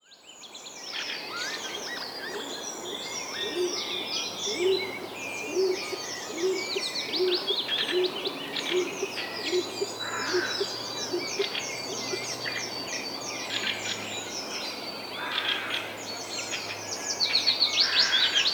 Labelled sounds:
Stock Dove (Columba oenas)
- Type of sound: song
- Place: Viikki-Vanhankaupunginlahti, Helsinki, Uusimaa, Finland
- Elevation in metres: 0
- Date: 2021-05-12 04:55
- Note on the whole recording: Hooting through the morning chorus